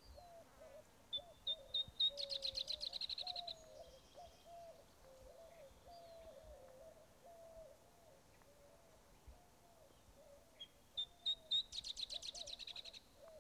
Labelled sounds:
Abert's Towhee (Melozone aberti)
- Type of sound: song